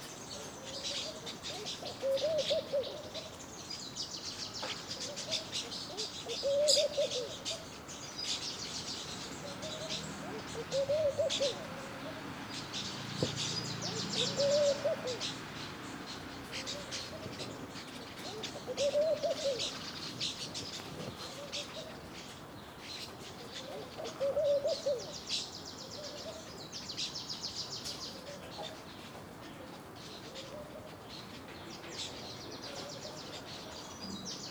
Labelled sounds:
Bronze Mannikin (Spermestes cucullata)
- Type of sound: song